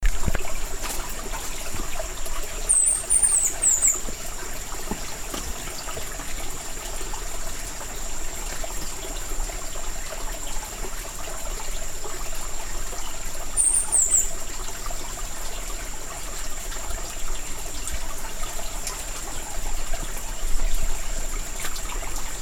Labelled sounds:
Band-tailed Barbthroat (Threnetes ruckeri)
- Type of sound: song
- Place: Reserva La Bonga, Mutatá, Antioquia, Colombia
- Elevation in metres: 550
- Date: 2018-02-02 10:00